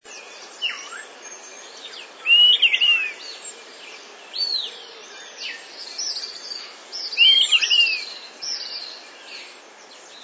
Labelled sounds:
Lesser Antillean Flycatcher (Myiarchus oberi)
- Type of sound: call
- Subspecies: oberi
- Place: Syndicate Preserve, Dominica
- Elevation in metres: 800
- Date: 2007-04-15